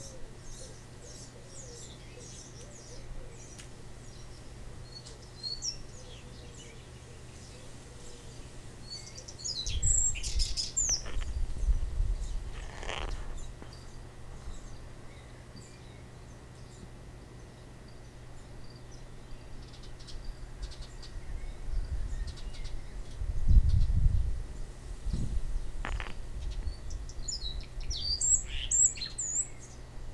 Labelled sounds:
Common Redstart (Phoenicurus phoenicurus)
- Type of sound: song
- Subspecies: samamisicus
- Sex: male
- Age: adult
- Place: Donske, Ukraine
- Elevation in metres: 280
- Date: 2020-05-16 15:30